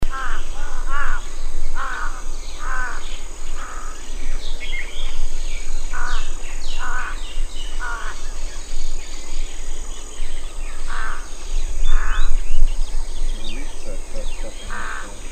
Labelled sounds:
Eastern Jungle Crow (Corvus levaillantii)
- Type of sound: call
- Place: Nameri National Park, Assam, India
- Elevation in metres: 100
- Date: 2011-04-24 07:30
- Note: The taxonomy of the Jungle Crows is far from settled...this taxon is now usually treated as Eastern Jungle Crow